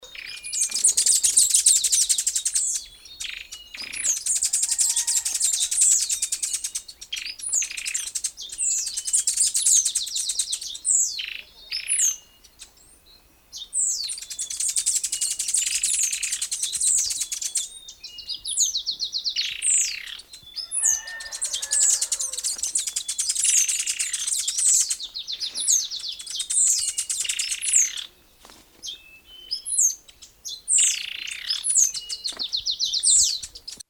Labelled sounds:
Piura Hemispingus (Sphenopsis piurae)
- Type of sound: song
- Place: Utuana, Canton Calvas, Loja, Ecuador
- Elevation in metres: 2370
- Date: 2003-01-24 14:00
- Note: Chattering from a pair